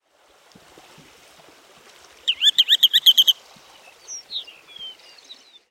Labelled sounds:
Ruddy Turnstone (Arenaria interpres)
- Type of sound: call
- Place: St. Paul Island, Alaska, United States
- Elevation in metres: 0
- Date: 2012-07-07 19:18